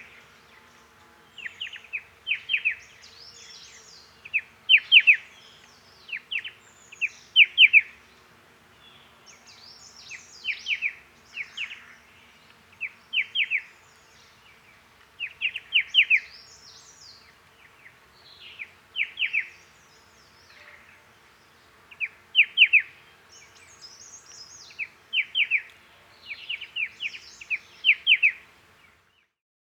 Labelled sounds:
Himalayan Shrike-babbler (Pteruthius ripleyi)
- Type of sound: song